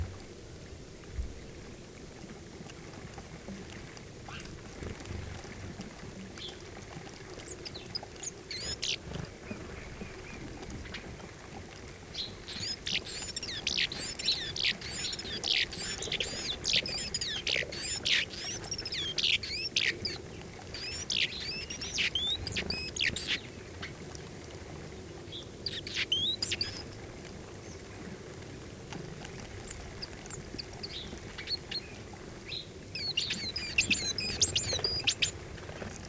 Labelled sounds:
Arctic Redpoll (Acanthis hornemanni)
- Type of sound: song
- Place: Jokkmokk Municipality, Norrbottens län, Sweden
- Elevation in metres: 260
- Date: 2020-03-05 09:30
- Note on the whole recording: Redpoll song. Identified as the Artctic repoll based on observations in the area. In the background: snow falling on the dish, house sparrow calls and great spotted woodpecker flying around. Equipment: DIY stereo dish, following Ralph Martin's design